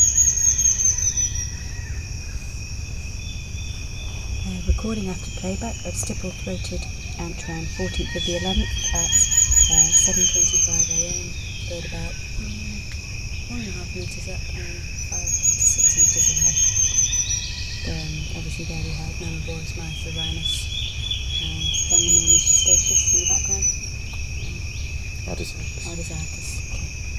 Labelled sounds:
Rio Madeira Stipplethroat (Epinecrophylla amazonica)
- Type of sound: song